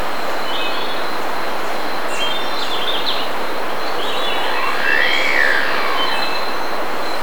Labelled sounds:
Wattled Guan (Aburria aburri)
- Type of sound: song
- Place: Parque Regional Barbas-Bremen, Filandia, Quindio. Sector Bremen-La Popa, Colombia
- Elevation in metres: 1900
- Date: 2008-01-14 06:30
- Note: OHM21A 0200